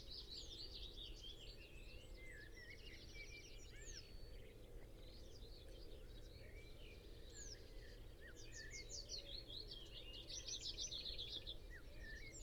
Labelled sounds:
Lesser Whitethroat (Curruca curruca)
- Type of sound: song